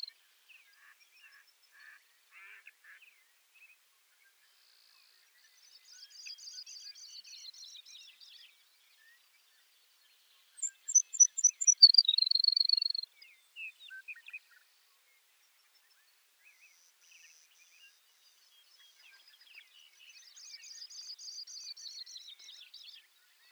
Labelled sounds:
Baird's Sparrow (Centronyx bairdii)
- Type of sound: song